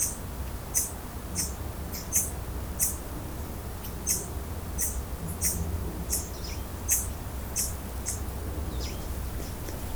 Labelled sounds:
Band-backed Wren (Campylorhynchus zonatus)
- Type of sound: call
- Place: Montetik, San Cristóbal de las Casas, Chiapas, Mexico
- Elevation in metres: 2500
- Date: 2021-08-24 08:26